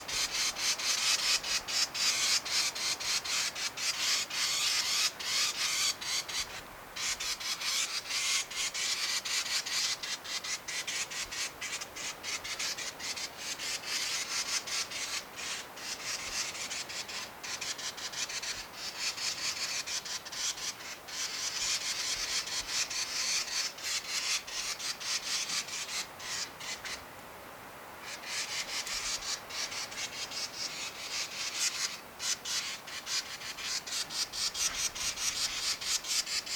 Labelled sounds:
Carolina Wren (Thryothorus ludovicianus)
- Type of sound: alarm call
- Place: 17th Street Avalon, Cape May County, New Jersey, United States
- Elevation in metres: 0
- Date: 2017-01-18 17:00
- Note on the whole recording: Recording amplified. Two birds, possibly a pair?